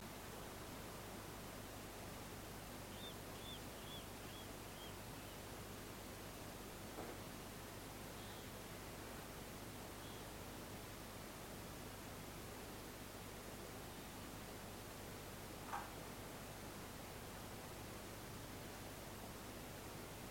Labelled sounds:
Water Rail (Rallus aquaticus)
- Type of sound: call, nocturnal flight call
- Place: Driel, Overbetuwe, Gelderland, Netherlands
- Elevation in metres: 10
- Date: 2017-05-02 03:00